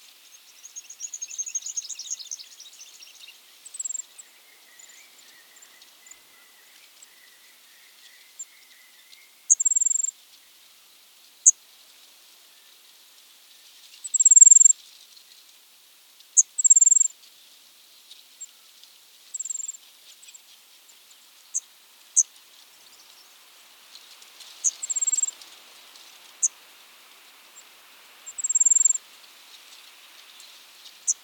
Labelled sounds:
Splendid Fairywren (Malurus splendens)